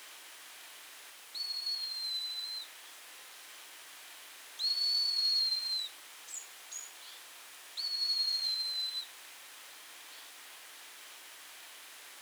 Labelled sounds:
Patagonian Tyrant (Colorhamphus parvirostris)
- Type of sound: call
- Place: El Manzano, Rio Maipo, San José de Maipo, Santiago, Chile
- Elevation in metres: 890
- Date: 2022-07-16 17:55
- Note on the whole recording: DCB 851-7